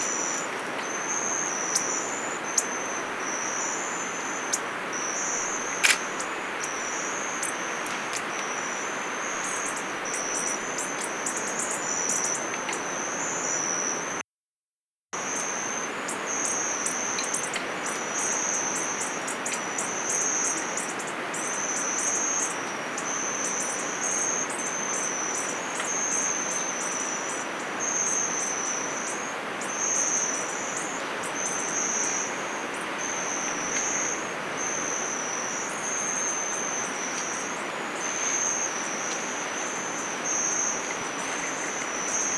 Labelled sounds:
Snowcap (Microchera albocoronata)
- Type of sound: call